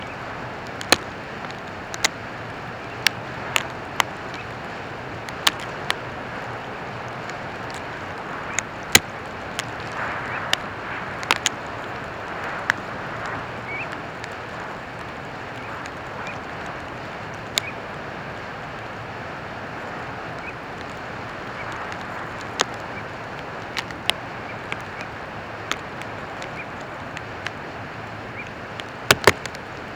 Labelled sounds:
Common Ringed Plover (Charadrius hiaticula)
- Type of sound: nocturnal flight call
- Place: Cost ar Reun, Ouessant, Finistère, Bretagne, France
- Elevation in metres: 20
- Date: 2019-09-22 02:00